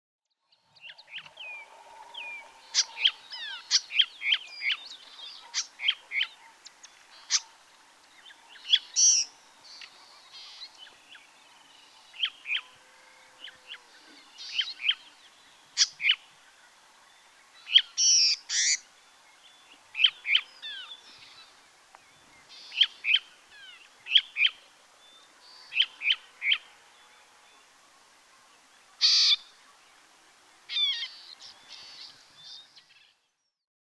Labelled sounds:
Dambo Cisticola (Cisticola dambo)
- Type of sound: song
- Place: Kalwelwa area, Mwinilunga, North-Western province, Zambia
- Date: 2019-09-21 06:30